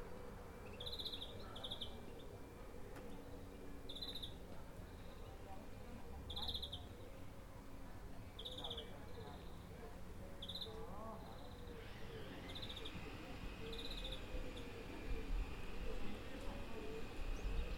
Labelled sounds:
European Greenfinch (Chloris chloris)
- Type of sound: call